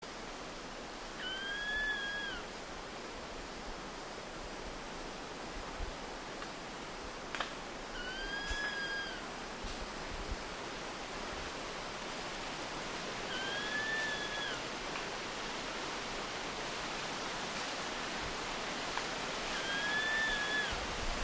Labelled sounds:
Rufous-tailed Flatbill (Ramphotrigon ruficauda)
- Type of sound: song
- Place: Cano Vitina, Inirida, Guainia, Colombia
- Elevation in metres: 110
- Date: 2014-02-02 09:30
- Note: Song from one of a nest-building pair of birds